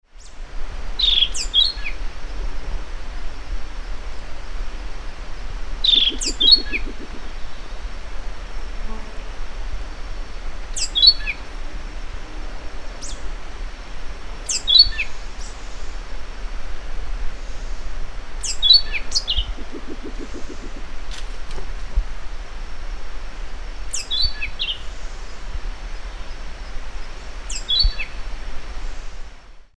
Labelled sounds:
Orange-billed Nightingale-Thrush (Catharus aurantiirostris)
- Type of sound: song
- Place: above Manaure, Perijá foothill, Cesar, Colombia
- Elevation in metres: 600
- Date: 2010-01-18 5:25
- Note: Spotlit!